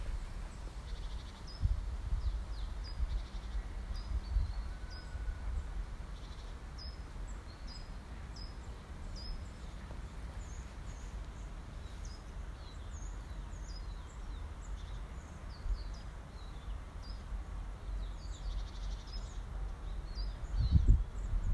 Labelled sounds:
Short-toed Treecreeper (Certhia brachydactyla)
- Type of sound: call
- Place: Silkeborg, Silkeborg Municipality, Central Denmark Region, Denmark
- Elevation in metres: 30
- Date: 2019-12-05 12:10